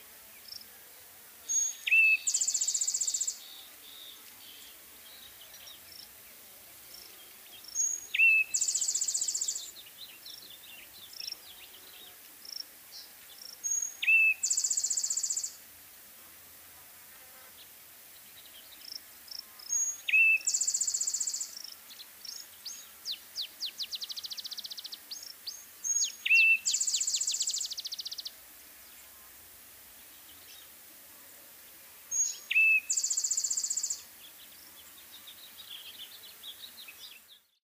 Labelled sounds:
Rufous-winged Sparrow (Peucaea carpalis)
- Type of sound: song